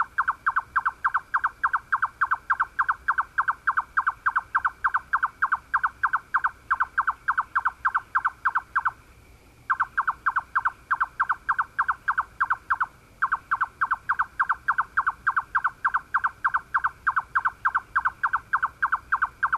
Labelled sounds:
Red-necked Nightjar (Caprimulgus ruficollis)